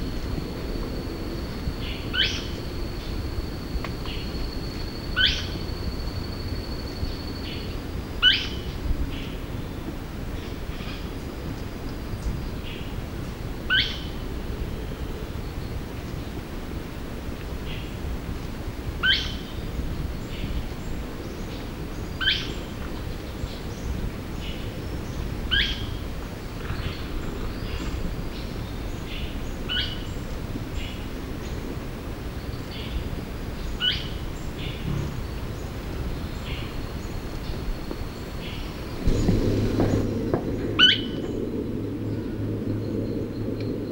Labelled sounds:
El Oro Tapaculo (Scytalopus robbinsi)
- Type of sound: call, song
- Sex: female
- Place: El Oro: Reserva Buenaventura 9 km WNW Piñas, Ecuador
- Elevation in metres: 900
- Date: 1991-11-16 06:22
- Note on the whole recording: Collected (ZMUC 80103). Same individual as XC192686 and XC192687. Original tape XXXVIIA 63-73, -78